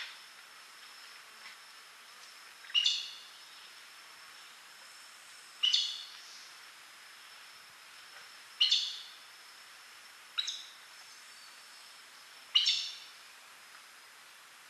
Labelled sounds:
Black-necked Aracari (Pteroglossus aracari)
- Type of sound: call